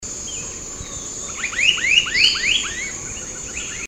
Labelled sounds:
Red-billed Scythebill (Campylorhamphus trochilirostris)
- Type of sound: song
- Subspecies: thoracicus
- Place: Manabí: Río Ayampe, Ecuador
- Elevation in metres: 50
- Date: 1991-12-31 06:10